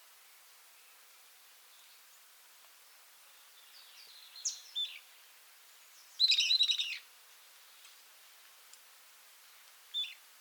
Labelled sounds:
Northern Beardless Tyrannulet (Camptostoma imberbe)
- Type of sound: call